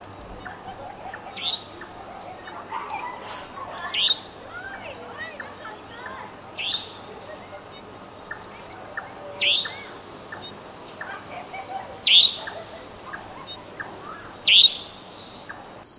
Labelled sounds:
Savanna Nightjar (Caprimulgus affinis)
- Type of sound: flight call, song
- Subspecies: affinis
- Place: Meru Valley, Ipoh, Kinta, Perak, Malaysia
- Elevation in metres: 80
- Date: 2013-08-30 18:30